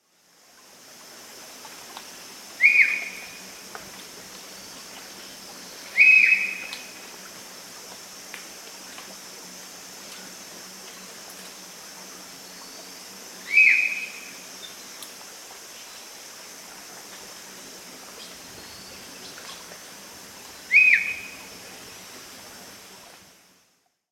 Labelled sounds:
Crested Serpent Eagle (Spilornis cheela)
- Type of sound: flight call
- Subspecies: bido
- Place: Gunung Halimun NP, West Java, Indonesia
- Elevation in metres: 1300
- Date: 2015-02-21 08:00